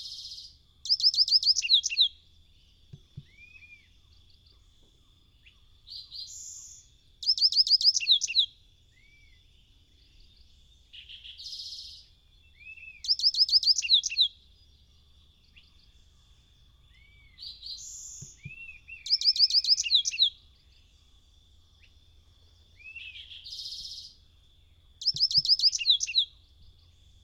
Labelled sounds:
Yellow-eyed Junco (Junco phaeonotus)
- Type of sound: song